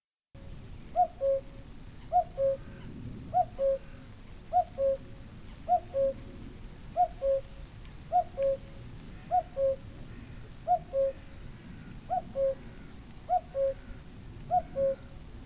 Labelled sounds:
Common Cuckoo (Cuculus canorus)
- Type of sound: song
- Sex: male
- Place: Tübingen (near Rottenburg am Neckar), Tübingen, Baden-Württemberg, Germany
- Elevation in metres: 340
- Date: 2015-05-14 08:00